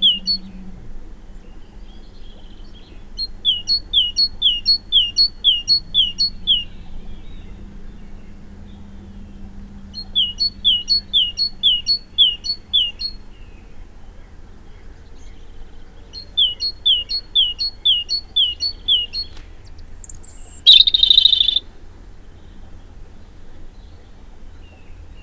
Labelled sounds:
Great Tit (Parus major)
- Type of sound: song